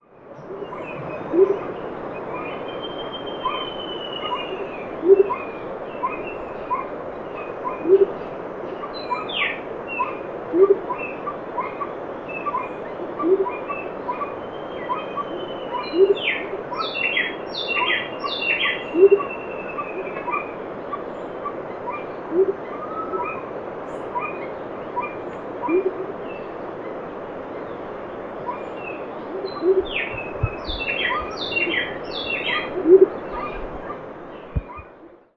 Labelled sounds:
Amazonian Motmot (Momotus momota)
- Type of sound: song
- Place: Bosque El Algarrobo, Vereda San Pedro, Tamara, Casanare, Colombia
- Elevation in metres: 560
- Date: 2015-03-22 06:05